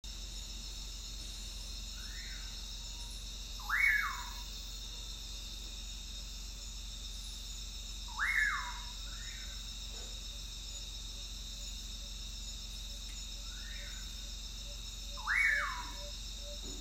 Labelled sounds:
Pauraque (Nyctidromus albicollis)
- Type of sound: song
- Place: Centro de Investigación y Conservación de Río Los Amigos (CICRA), Peru
- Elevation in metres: 260
- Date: 2018-05-25 19:00